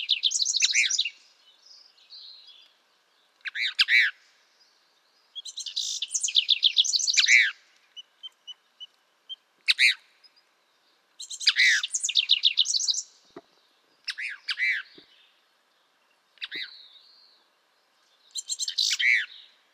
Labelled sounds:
Cassin's Kingbird (Tyrannus vociferans)
- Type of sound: call